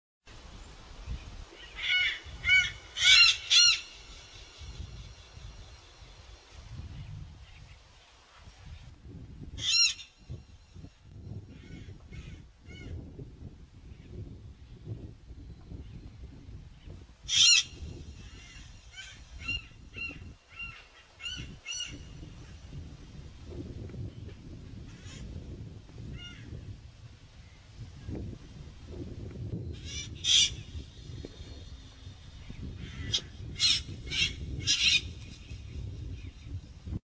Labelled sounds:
Blue-crowned Parakeet (Thectocercus acuticaudatus)
- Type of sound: call
- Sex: female, male
- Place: Estancias Cuenca, Felipe Yofre, Mercedes, Corrientes, Argentina
- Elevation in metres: 70
- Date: 1998-05-11 07:00
- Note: Calls of a group of seven birds, mostly eating fruits of the exotic Melia azederach tree